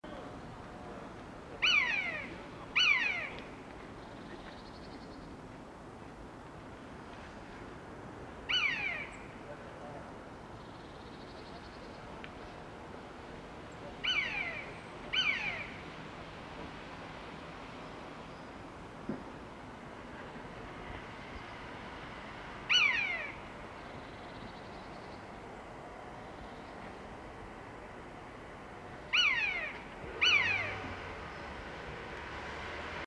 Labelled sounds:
Common Buzzard (Buteo buteo)
- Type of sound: call
- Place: D, NW, LEV, Opladen. Imbacher Weg, Garten und Gartenbrachen, Germany
- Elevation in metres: 80
- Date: 2021-12-17 16:30